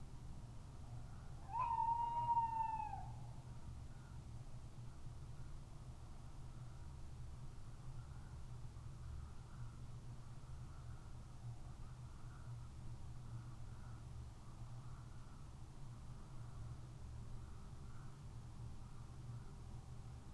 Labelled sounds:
Tawny Owl (Strix aluco)
- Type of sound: call